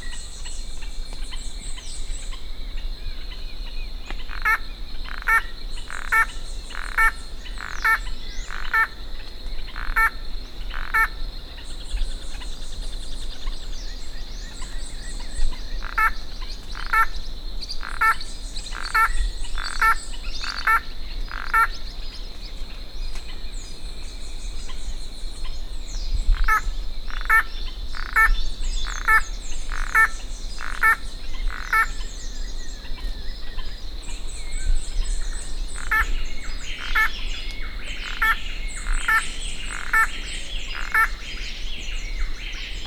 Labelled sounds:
Rio de Janeiro Antbird (Cercomacra brasiliana)
- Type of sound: song